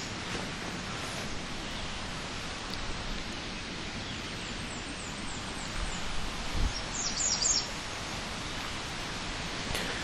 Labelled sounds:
American Redstart (Setophaga ruticilla)
- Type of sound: song